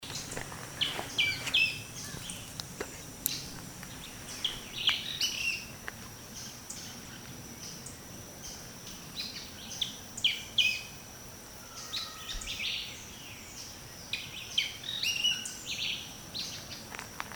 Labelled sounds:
Serra do Mar Tyrant-Manakin (Neopelma chrysolophum)
- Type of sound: song
- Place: Intervales State Park. Residential area, Brazil
- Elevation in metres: 850
- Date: 2014-01-08 09:00